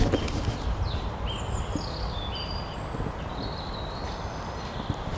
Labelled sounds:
Little Owl (Athene noctua)
- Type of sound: call
- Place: Arrondissement de Lille (near Villeneuve-d'Ascq), Nord, Hauts-de-France, France
- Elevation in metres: 20
- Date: 2022-02-08 18:17